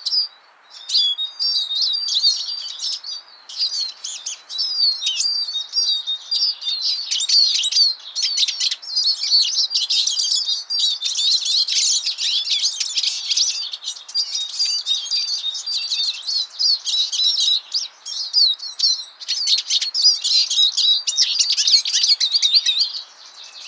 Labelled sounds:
Eurasian Siskin (Spinus spinus)